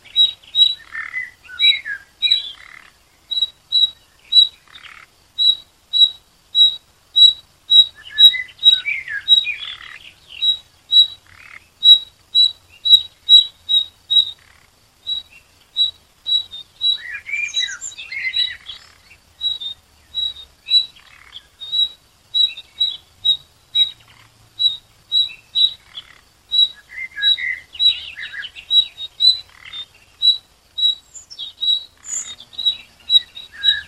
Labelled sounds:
Common Nightingale (Luscinia megarhynchos)
- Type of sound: call